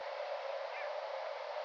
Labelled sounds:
Little Bittern (Ixobrychus minutus)
- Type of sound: nocturnal flight call
- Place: Avignon, Vaucluse, Provence-Alpes-Côte d'Azur, France
- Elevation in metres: 20
- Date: 2020-04-17 22:00